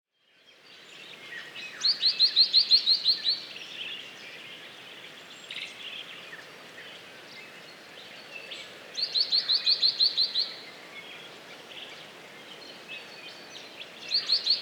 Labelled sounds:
Brown Treecreeper (Climacteris picumnus)
- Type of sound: call
- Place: Murrawombie, Bogan Shire Council, New South Wales, Australia
- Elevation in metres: 160
- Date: 2020-09-01 09:00